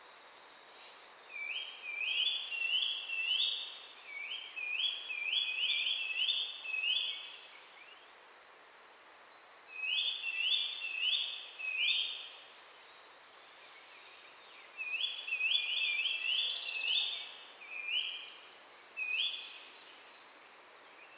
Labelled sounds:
Eurasian Nuthatch (Sitta europaea)
- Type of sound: call
- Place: Chêne des Hindrés, Paimpont, France
- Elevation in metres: 140
- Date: 2023-03-27 12:29